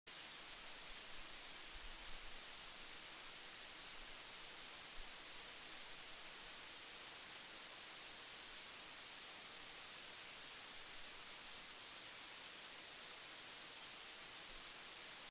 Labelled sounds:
Cirl Bunting (Emberiza cirlus)
- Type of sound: call, flight call
- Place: cortijo los quejigares, sierra de las nieves, málaga, andalucía, Spain
- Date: 2016-01-13